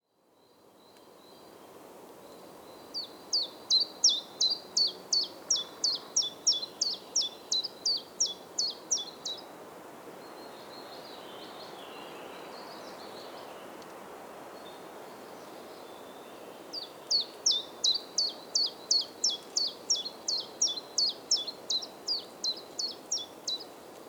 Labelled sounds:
Common Chiffchaff (Phylloscopus collybita)
- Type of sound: song
- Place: Gmina Wyry (near Wyry), Powiat mikołowski, Śląskie, Poland
- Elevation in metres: 260
- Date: 2021-04-24 18:08